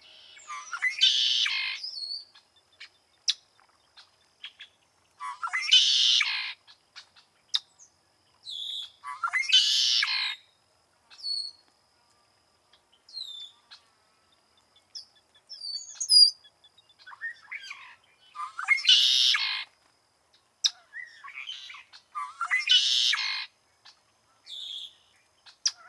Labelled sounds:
Red-winged Blackbird (Agelaius phoeniceus)